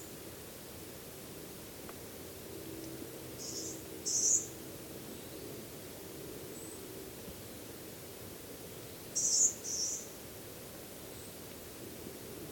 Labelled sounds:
Golden-browed Warbler (Basileuterus belli)
- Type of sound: call